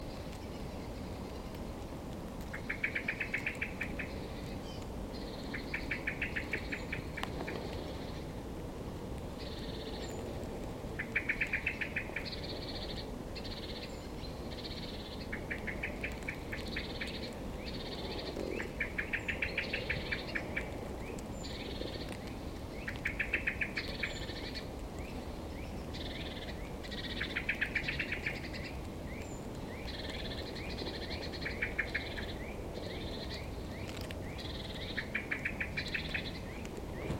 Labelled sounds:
Common Blackbird (Turdus merula)
- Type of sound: mild alarm
- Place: Tyresta National Park, Sweden
- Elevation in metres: 40
- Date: 2012-03-20